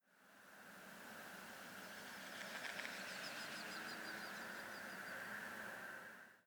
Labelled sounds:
Mallard (Anas platyrhynchos)
- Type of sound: nocturnal flight call
- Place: Tychy Hetmańska (near Tychy), Tychy, śląskie, Poland
- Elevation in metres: 260
- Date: 2020-01-26 17:10